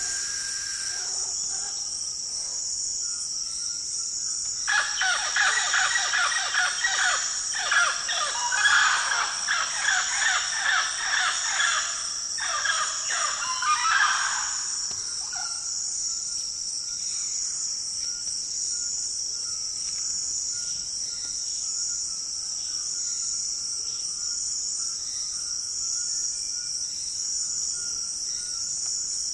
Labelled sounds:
Southern Mealy Amazon (Amazona farinosa)